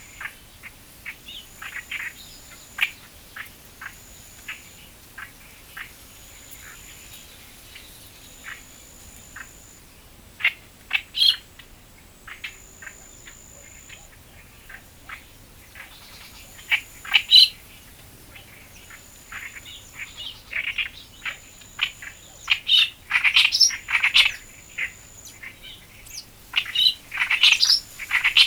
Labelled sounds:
Clamorous Reed Warbler (Acrocephalus stentoreus)
- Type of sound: song